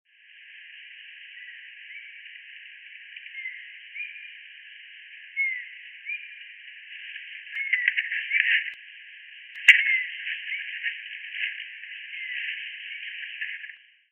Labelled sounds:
Slender-billed Greenbul (Stelgidillas gracilirostris)
- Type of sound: song
- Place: Gwassi Hills, Kenya
- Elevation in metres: 2000
- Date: 2014-11-05 15:45
- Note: Recently solved mystery and surely the same song as in XC137565, XC140601, XC137901 and XC207918, but much slower. The call of this species was also heard and recorded at this site. This song is not described in the literature and unknown I think until sussed out on Xenocanto